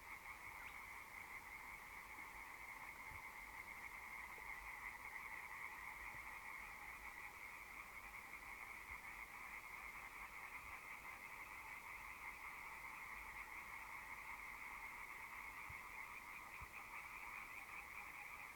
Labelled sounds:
Spotted Crake (Porzana porzana)
- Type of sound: song
- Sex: male
- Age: adult
- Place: Arrondissement d'Abbeville (near Port-le-Grand), Somme, Hauts-de-France, France
- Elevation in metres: 0
- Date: 2021-03-30 22:56